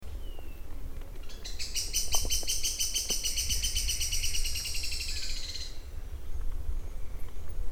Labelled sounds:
Buff-browed Foliage-gleaner (Syndactyla rufosuperciliata)
- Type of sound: song
- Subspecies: acrita
- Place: Forestal Belga (Cruce Caballero), San Pedro, Misiones, Argentina
- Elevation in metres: 420
- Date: 2019-10-19 09:00
- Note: BLL534-25 "AVES ARGENTINAS/AOP Inventario Fauna"